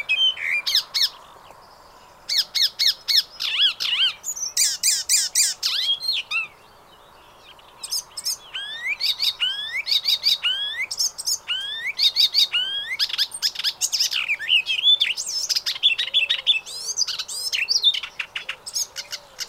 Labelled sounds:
Icterine Warbler (Hippolais icterina)
- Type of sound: song